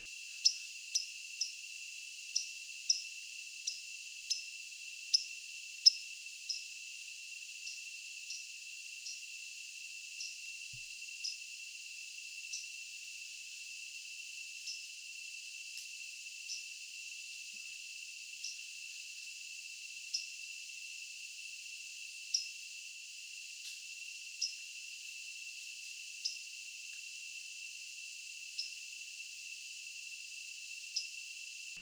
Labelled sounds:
Northern Waterthrush (Parkesia noveboracensis)
- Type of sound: call
- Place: Reserva la Florida, Tapijulapa, Tacotalpa, Tabasco, Mexico
- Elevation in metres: 70
- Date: 2024-04-07 09:18